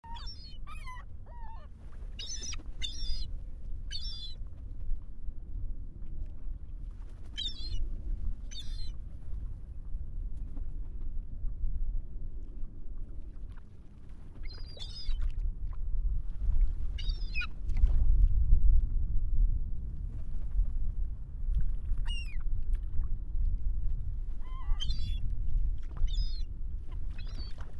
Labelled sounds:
Iceland Gull (Larus glaucoides)
- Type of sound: begging call
- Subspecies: thayeri
- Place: Garry Point Park, Richmond, Greater Vancouver, British Columbia, Canada
- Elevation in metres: 2
- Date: 2018-02-20 15:00
- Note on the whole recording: 1st winter (2nd calender year) bird begging for food in a feeding flock of Ring-billed- , Olympic - (Glaucous-winged x Western) and Glaucous-winged Gulls. High-pitched squeals. The bird was fed with pieces of bread during the recording